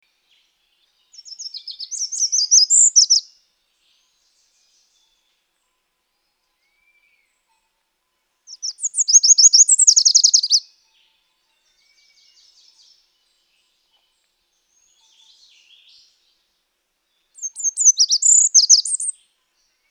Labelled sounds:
Red Warbler (Cardellina rubra)
- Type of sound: song
- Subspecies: melanauris
- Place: Reserva Chara Pinta, Sinaloa, Mexico
- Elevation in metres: 2200
- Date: 2015-06-03 07:50